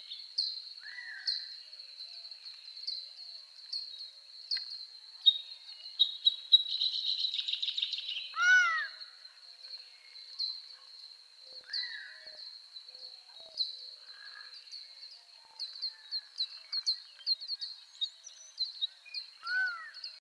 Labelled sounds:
Gambel's Quail (Callipepla gambelii)
- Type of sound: call